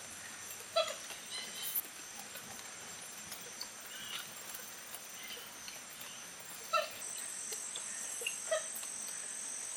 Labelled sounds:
Purple Gallinule (Porphyrio martinica)
- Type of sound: song
- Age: adult
- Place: Porto Franco, Maranhão Ecopousada Brasil, Brazil
- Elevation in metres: 280
- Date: 2022-12-04 7:32
- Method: in the hand